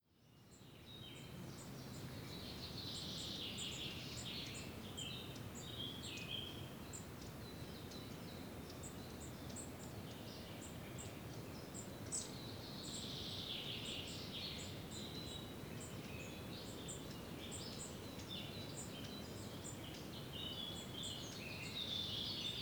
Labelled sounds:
Long-tailed Tit (Aegithalos caudatus)
- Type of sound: alarm call, call
- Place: Naturpark Stromberg-Heuchelberg, Baden-Württemberg, Germany
- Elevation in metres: 400
- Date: 2020-05-03 14:44